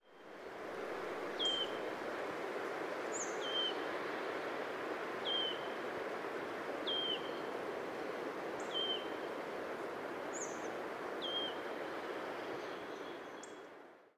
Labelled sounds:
Wood Warbler (Phylloscopus sibilatrix)
- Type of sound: call
- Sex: male
- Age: adult
- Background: Hawfinch (Coccothraustes coccothraustes)
- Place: Örudden, Torö, Sweden
- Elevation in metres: 0
- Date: 2021-05-08 11:00